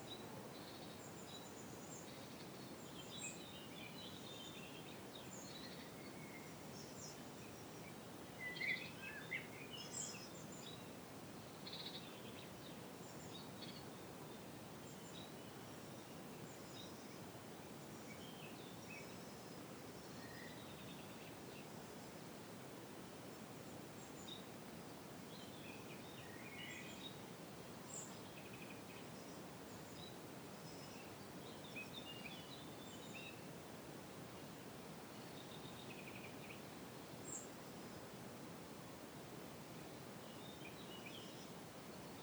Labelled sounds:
Great Tit (Parus major)
- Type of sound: begging call